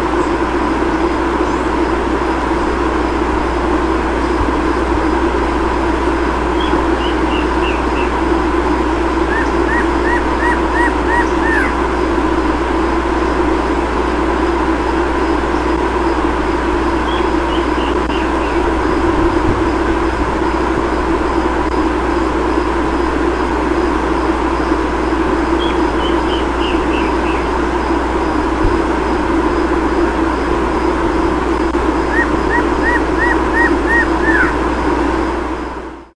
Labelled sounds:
Upland Antshrike (Thamnophilus aroyae)
- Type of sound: song